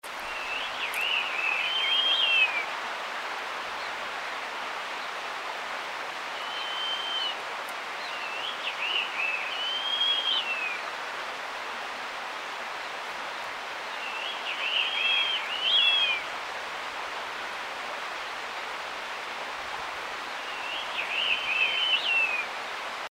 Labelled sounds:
Black-faced Laughingthrush (Trochalopteron affine)
- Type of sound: call, song
- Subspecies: bethelae
- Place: Pele La, Bhutan
- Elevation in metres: 3400
- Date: 2012-11-09 10:00
- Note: Bird in the foreground is calling while others in the background are singing